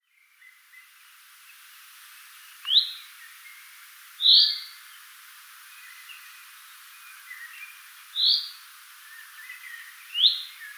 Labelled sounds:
Common Chaffinch (Fringilla coelebs)
- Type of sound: call
- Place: Grünkraut-West RV, near Ravensburg, Baden-Württemberg, Germany
- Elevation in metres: 600
- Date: 2017-04-20 19:00